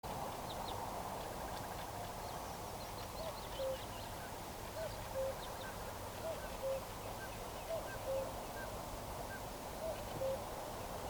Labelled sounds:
Common Scoter (Melanitta nigra)
- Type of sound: flight call
- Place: Purovsky District, Yamalo-Nenets Autonomous Okrug, Russian Federation
- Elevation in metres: 110
- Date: 2018-06-09 20:00